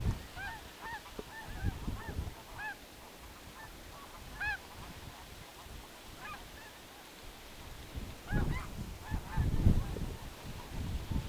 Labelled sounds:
Snow Goose (Anser caerulescens)
- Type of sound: call
- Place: Lake Frances, Pondera County, Montana, United States
- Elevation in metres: 1200
- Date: 2017-03-25 17:37
- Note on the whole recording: Recording amplified. High pass filter 6db. Flocks flying overhead